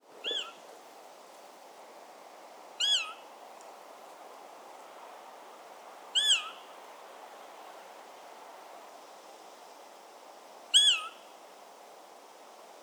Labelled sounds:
Siberian Jay (Perisoreus infaustus)
- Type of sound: call
- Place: Överrödå, Umeå, Västerbottens län, Sweden
- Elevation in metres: 280
- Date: 2018-08-20 08:00
- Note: Two birds flying and sitting high in trees